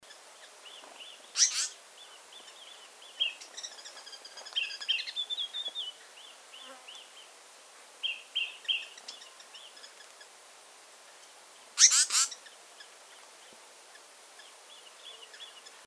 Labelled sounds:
Blue-mantled Crested Flycatcher (Trochocercus cyanomelas)
- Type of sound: call
- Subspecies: bivittatus
- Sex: male
- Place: Arabuko-Sokoke Forest, Kenya
- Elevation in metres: 60
- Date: 2018-12-05 08:48